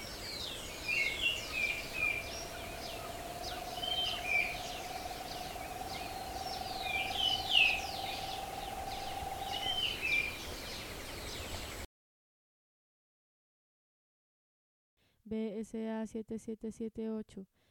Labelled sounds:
Undulated Antpitta (Grallaria squamigera)